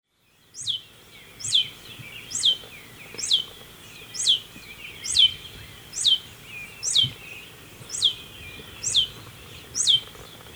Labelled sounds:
Hooded Mountain Tanager (Buthraupis montana)
- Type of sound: dawn song
- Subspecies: cucullata
- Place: Napo: pass of Cord. de los Guacamayos, Ecuador
- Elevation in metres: 2300
- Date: 1997-03-03 06:05